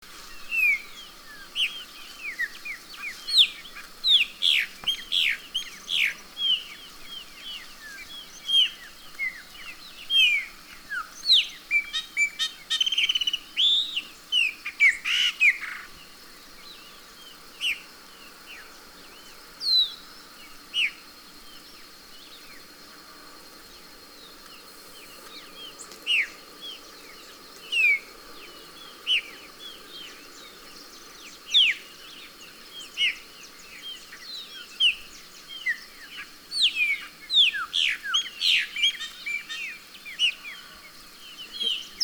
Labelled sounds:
Chopi Blackbird (Gnorimopsar chopi)
- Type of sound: song
- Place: Montanha, Espírito Santo, Brazil
- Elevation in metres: 190
- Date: 2018-02-27 06:00